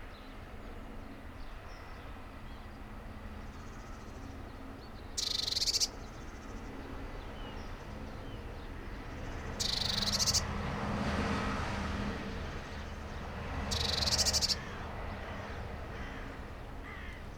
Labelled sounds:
Eurasian Blue Tit (Cyanistes caeruleus)
- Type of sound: call